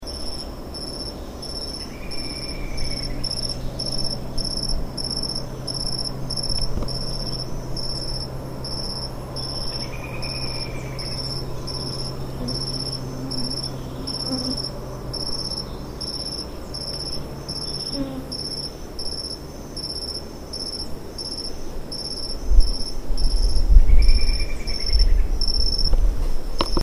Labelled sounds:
Hook-billed Kite (Chondrohierax uncinatus)
- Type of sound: song
- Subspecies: uncinatus
- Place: Aguas Negras, PN Calilegua, Jujuy, Argentina
- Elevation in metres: 800
- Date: 2013-01-28 11:00